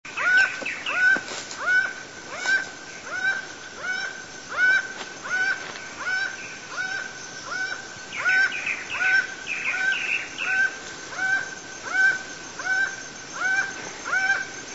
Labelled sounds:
Laughing Falcon (Herpetotheres cachinnans)
- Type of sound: song
- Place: Boraceia Biological Station, SP state, Brazil
- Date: 1997-09-06